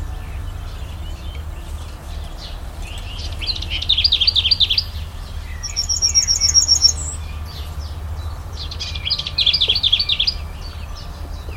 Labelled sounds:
Lesser Whitethroat (Curruca curruca)
- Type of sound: song